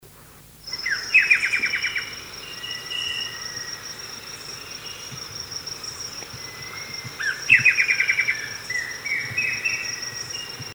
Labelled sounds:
Blackish Antbird (Cercomacroides nigrescens)
- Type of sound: song
- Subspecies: aequatorialis
- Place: Napo: 3 km NW Guagua Sumaco, Ecuador
- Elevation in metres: 1260
- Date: 1997-03-01 18:25